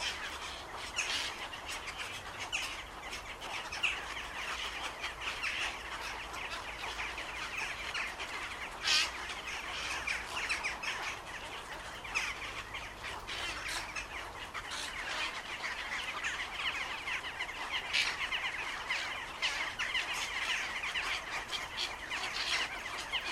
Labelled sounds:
Western Cattle Egret (Bubulcus ibis)
- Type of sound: call